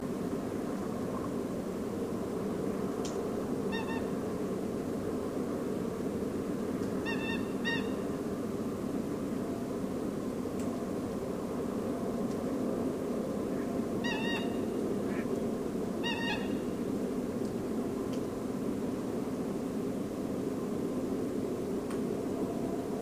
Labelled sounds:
Eurasian Coot (Fulica atra)
- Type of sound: call, nocturnal flight call
- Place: Driel, Overbetuwe, Gelderland, Netherlands
- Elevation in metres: 10
- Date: 2018-04-16 01:10